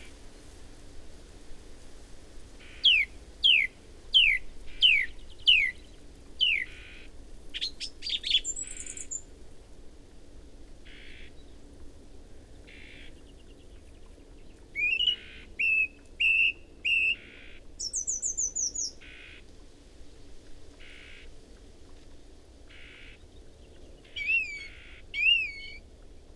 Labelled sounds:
Song Thrush (Turdus philomelos)
- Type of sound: song